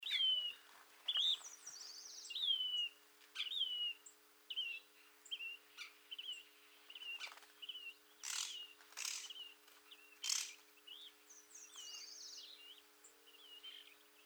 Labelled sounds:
Say's Phoebe (Sayornis saya)
- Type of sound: flight song
- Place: Portal, Arizona, United States
- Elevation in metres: 1400
- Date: 2010-05-16 07:30
- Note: flight song, in flight the entire recording, obviously taking off and departing; 2nd recording of this individual on this date (but first flight song)